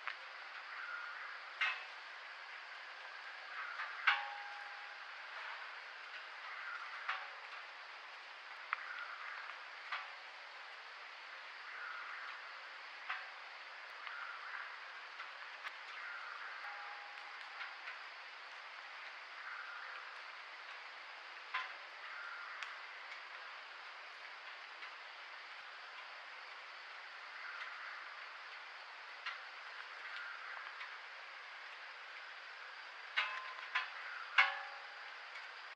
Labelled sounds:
Chuck-will's-widow (Antrostomus carolinensis)
- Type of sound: song